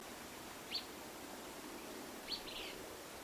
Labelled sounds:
Willow Flycatcher (Empidonax traillii)
- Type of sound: song
- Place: Estero Lodo Podrido, Chinandega, Nicaragua
- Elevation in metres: 10
- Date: 2016-11-27 09:00